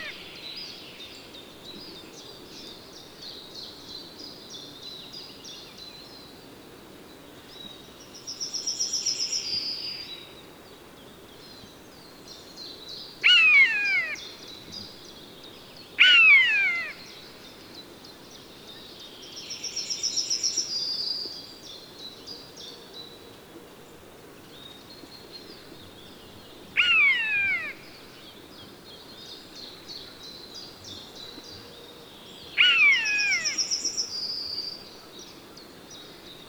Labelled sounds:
Common Buzzard (Buteo buteo)
- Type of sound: call